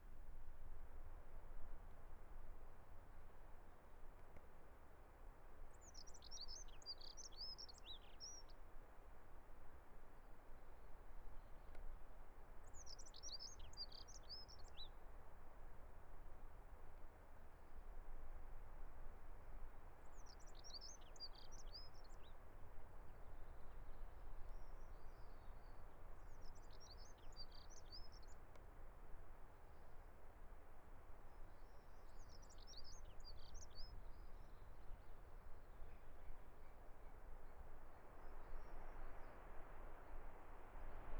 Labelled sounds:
Dunnock (Prunella modularis)
- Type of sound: song
- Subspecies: mabbotti
- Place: Aguas Tuertas, Huesca, Aragón, Spain
- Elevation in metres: 1600
- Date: 2019-04-21 10:00